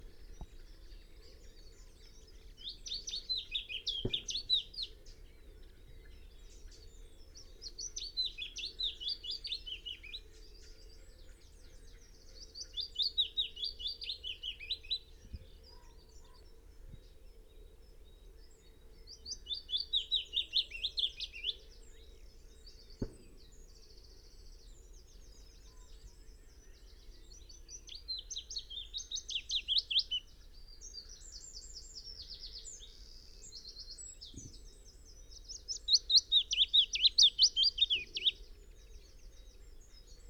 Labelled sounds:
Willow Warbler (Phylloscopus trochilus)
- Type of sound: song
- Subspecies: trochilus
- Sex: male
- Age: adult
- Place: Ryedale District, (near West Lutton), North Yorkshire, England, United Kingdom
- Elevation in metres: 100
- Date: 2020-04-12 07:21